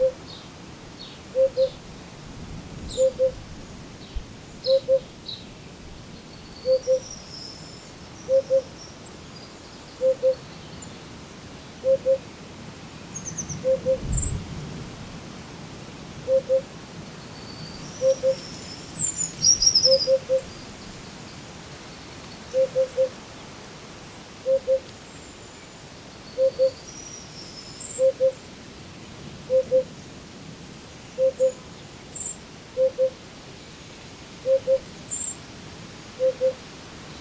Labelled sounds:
Eurasian Hoopoe (Upupa epops)
- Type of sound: song